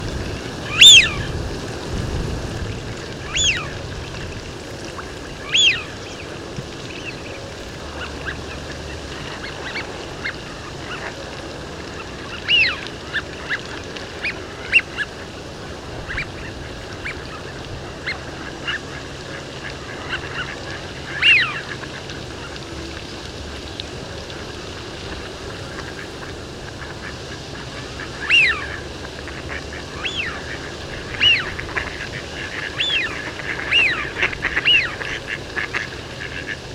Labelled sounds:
Eurasian Wigeon (Mareca penelope)
- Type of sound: call
- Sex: male
- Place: Montfoort, Montfoort, Utrecht, Netherlands
- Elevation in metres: 0
- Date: 2021-11-07 9:00